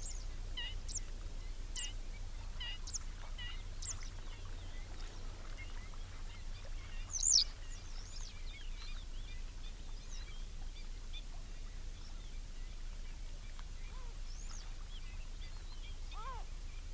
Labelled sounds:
Western Yellow Wagtail (Motacilla flava)